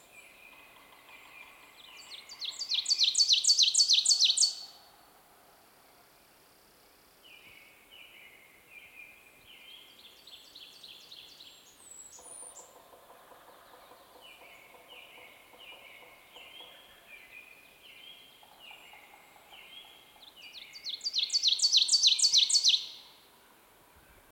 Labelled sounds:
Ovenbird (Seiurus aurocapilla)
- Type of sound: song